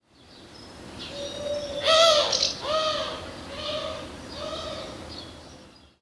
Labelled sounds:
Eurasian Collared Dove (Streptopelia decaocto)
- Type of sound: flight call
- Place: Santa Maria, Mato Santo Espírito(near Tavira), Tavira, Faro, Portugal
- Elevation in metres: 30
- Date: 2020-04-04 07:24